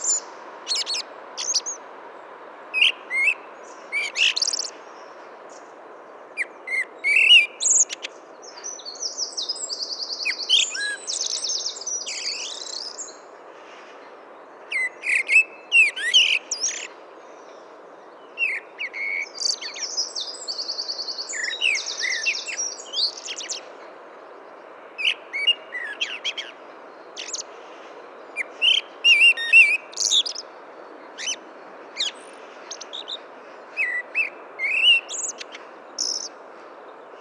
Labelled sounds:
Common Blackbird (Turdus merula)
- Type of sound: song